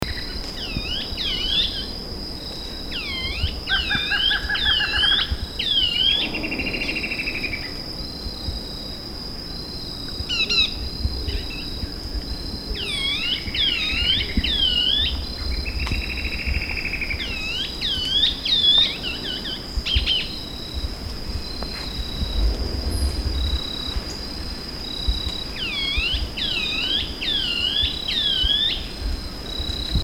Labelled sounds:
Band-tailed Antwren (Myrmotherula urosticta)
- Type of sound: call, song
- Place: RPPN Estação Veracel, Porto Seguro-BA, Bahia, Brazil
- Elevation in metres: 80
- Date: 2022-06-28 07:00